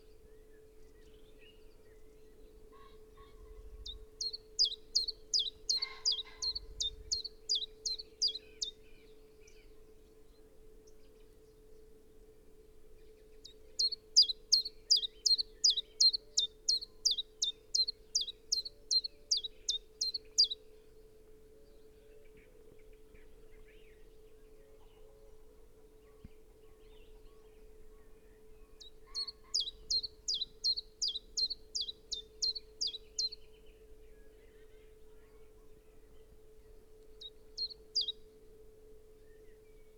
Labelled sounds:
Common Chiffchaff (Phylloscopus collybita)
- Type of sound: song